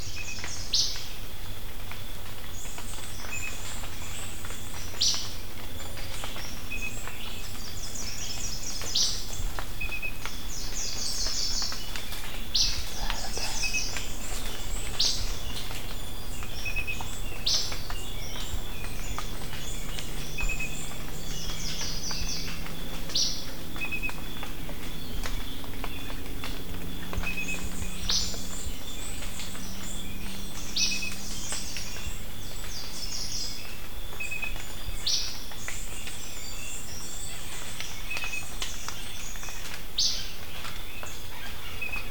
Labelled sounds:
Acadian Flycatcher (Empidonax virescens)
- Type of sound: call
- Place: Colombia Parque Regional Barbas-Bremen, Filandia, Quindio. Sector Bremen-La Popa, Colombia
- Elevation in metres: 1800
- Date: 2007-11-05 07:45